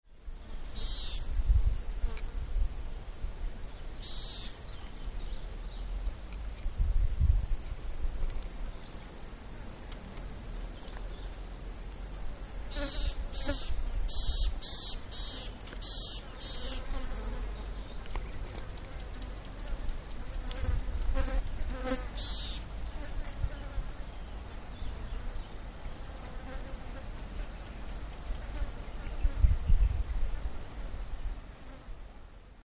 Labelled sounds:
Lazy Cisticola (Cisticola aberrans)
- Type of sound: alarm call
- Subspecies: nyika
- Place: Gosho Park, Marondera, Zimbabwe
- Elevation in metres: 1650
- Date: 2010-11-14 12:15